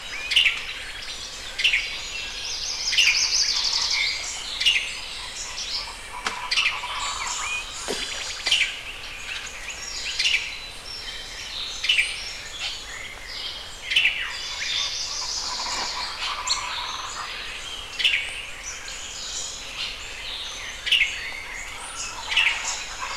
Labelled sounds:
Flame-colored Tanager (Piranga bidentata)
- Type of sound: call
- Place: La Maria, Colima, Mexico
- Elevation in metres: 1200
- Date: 2002-03-27 11:00
- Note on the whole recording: ID certainty 100%. (Archiv. tape 142 side B track 42 seq. A)